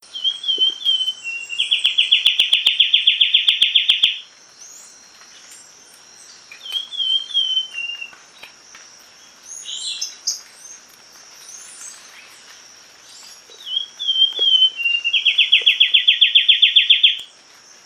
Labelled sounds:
Riverbank Warbler (Myiothlypis rivularis)
- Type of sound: song
- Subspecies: mesoleuca
- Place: Presidente Figueiredo, Amazonas, Brazil
- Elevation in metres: 70
- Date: 2019-08-01 7:37